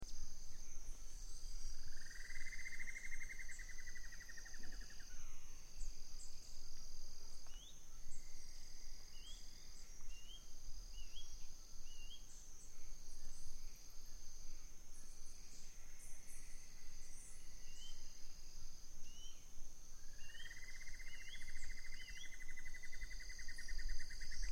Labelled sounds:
Cinnamon-throated Woodcreeper (Dendrexetastes rufigula)
- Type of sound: song
- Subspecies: devillei
- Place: Ecuador Yachana forest reserve, 17km SE Loreto, Napo Province, Ecuador
- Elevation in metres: 475
- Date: 2009-08-03 06:44